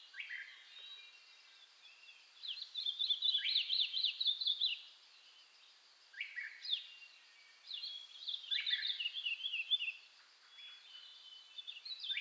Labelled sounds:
Painted Whitestart (Myioborus pictus)
- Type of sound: dawn song